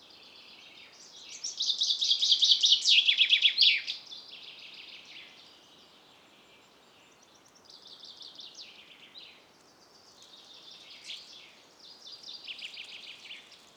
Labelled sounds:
Common Chaffinch (Fringilla coelebs)